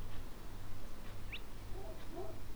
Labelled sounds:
Spotted Crake (Porzana porzana)
- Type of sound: flight call, nocturnal flight call
- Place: Arrondissement de la Rochelle (near Saint-Xandre), Charente-Maritime, Nouvelle-Aquitaine, France
- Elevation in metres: 10
- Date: 2023-06-03 02:30